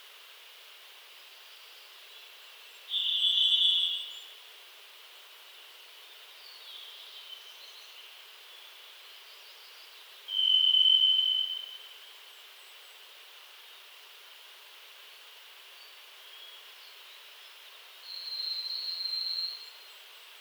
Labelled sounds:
Varied Thrush (Ixoreus naevius)
- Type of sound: song